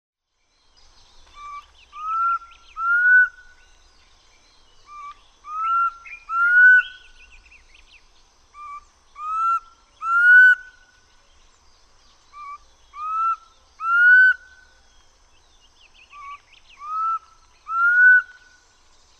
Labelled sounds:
Black Cuckoo (Cuculus clamosus)
- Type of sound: song
- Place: Atewa Farmbush, Sagyimase, Ghana
- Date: 2022-03-12 07:00